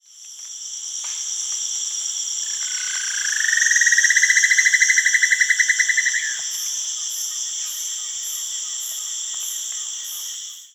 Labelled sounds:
Cinnamon-throated Woodcreeper (Dendrexetastes rufigula)
- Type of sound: song
- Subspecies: devillei
- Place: AM-354, Km 18, Careiro, Amazonas, Brazil
- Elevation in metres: 40
- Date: 2019-03-26 07:30
- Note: Terra firme